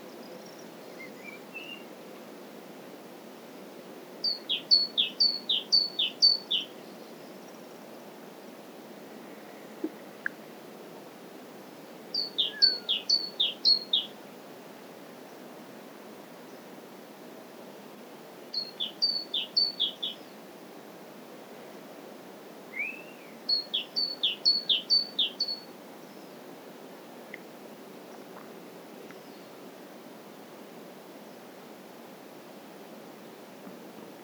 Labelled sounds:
Great Tit (Parus major)
- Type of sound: song